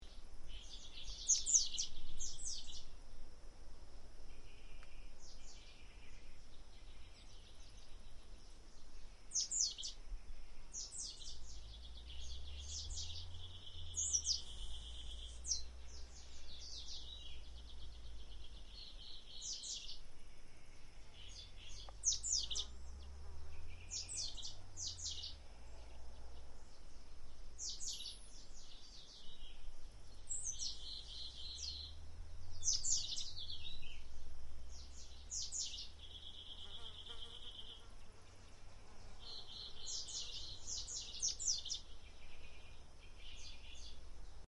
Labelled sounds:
Green Warbler-Finch (Certhidea olivacea)
- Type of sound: song
- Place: Los Gemelos, Santa Cruz, Galapagos, Ecuador
- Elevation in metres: 605
- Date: 2011-04-02 10:32
- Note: different individual from XC105774